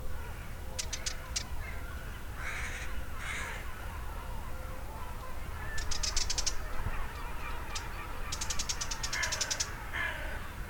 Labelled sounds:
Sardinian Warbler (Curruca melanocephala)
- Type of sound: call
- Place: İstanbul, Büyükada, Turkey
- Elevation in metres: 120
- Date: 2013-07-08 06:00